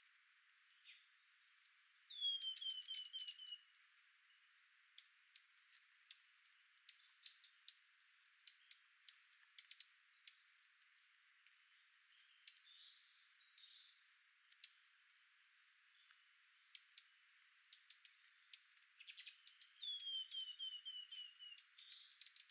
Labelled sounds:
Ashy-throated Bush Tanager (Chlorospingus canigularis)